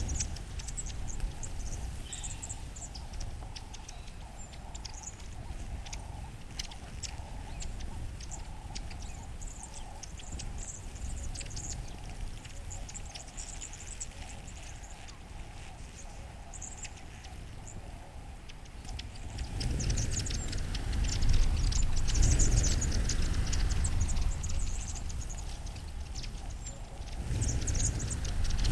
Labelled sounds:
White-winged Widowbird (Euplectes albonotatus)
- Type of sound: call